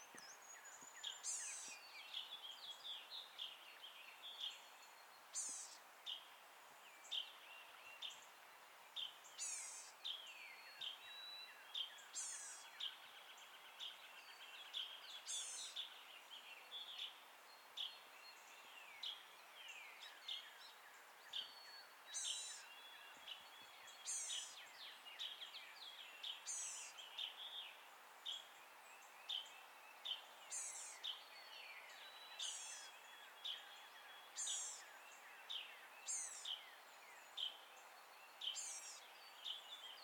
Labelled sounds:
Blue-grey Gnatcatcher (Polioptila caerulea)